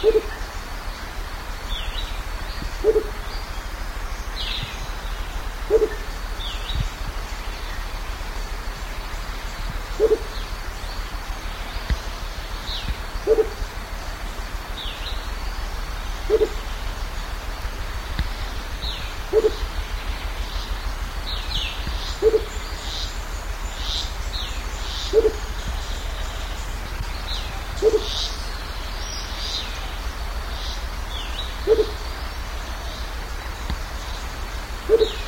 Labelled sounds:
Rufous Motmot (Baryphthengus martii)
- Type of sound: song